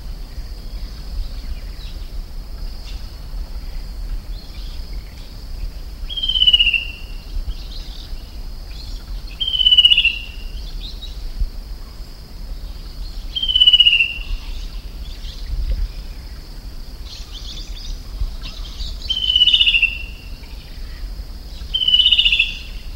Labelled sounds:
Chestnut-breasted Cuckoo (Cacomantis castaneiventris)
- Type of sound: song